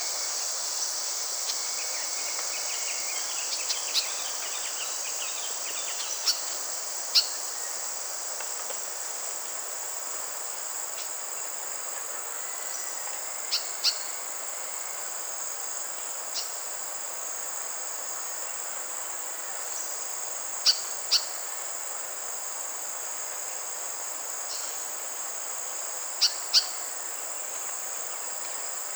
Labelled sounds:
White-naped Monarch (Carterornis pileatus)